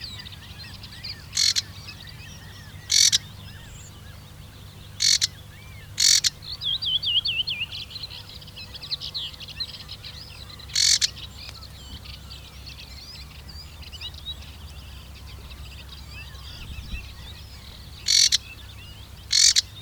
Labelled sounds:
Sedge Warbler (Acrocephalus schoenobaenus)